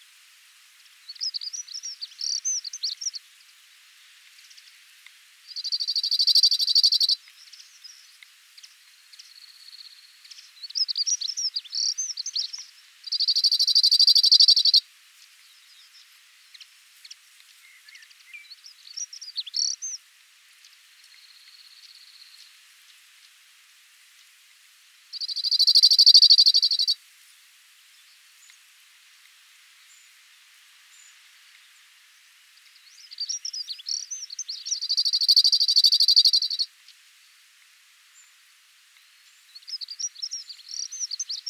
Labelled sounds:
Cirl Bunting (Emberiza cirlus)
- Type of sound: song